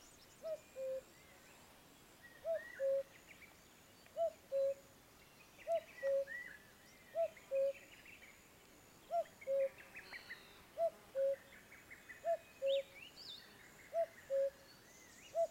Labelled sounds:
Common Cuckoo (Cuculus canorus)
- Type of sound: call
- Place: Tsundang village, Kiphire, Nagaland, India
- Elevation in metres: 2500
- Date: 2015-04-05 06:00